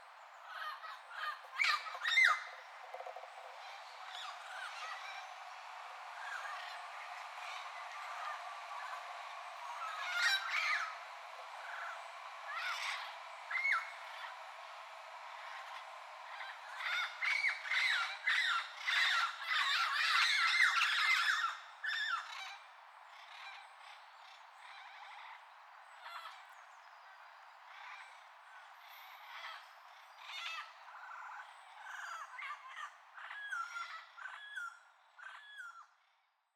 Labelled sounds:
Yellow-headed Amazon (Amazona oratrix)
- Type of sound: call